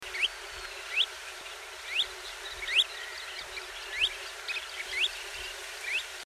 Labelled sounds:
White-faced Plover (Charadrius dealbatus)
- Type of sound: call
- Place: Zhanjiang, Guangdong Province, China
- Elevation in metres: 0
- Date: 2022-04-23 11:30